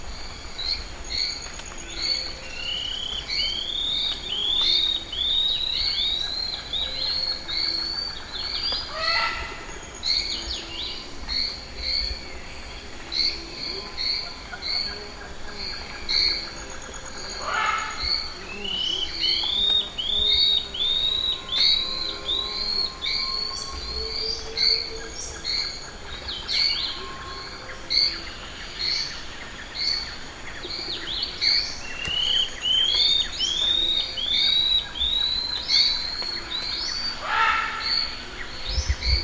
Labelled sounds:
Xingu Scale-backed Antbird (Willisornis vidua)
- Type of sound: song
- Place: Novo Repartimento, Pará, Brazil
- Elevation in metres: 130
- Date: 2018-01-20 08:00